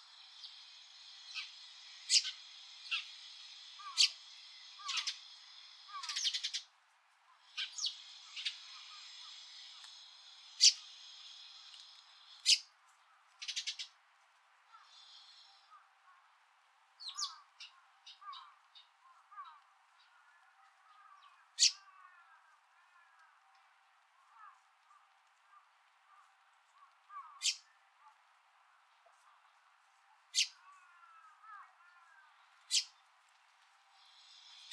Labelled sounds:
Eurasian Tree Sparrow (Passer montanus)